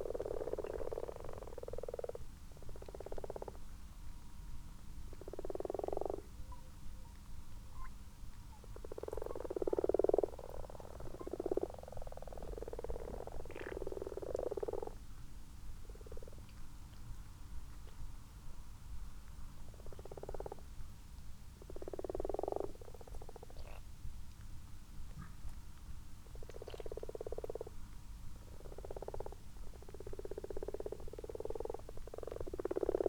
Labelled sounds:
Common Frog (Rana temporaria)
- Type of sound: advertisement call